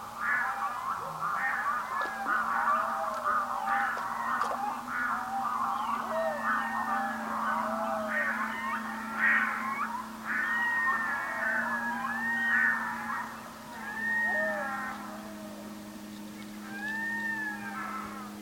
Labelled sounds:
Red-throated Loon (Gavia stellata)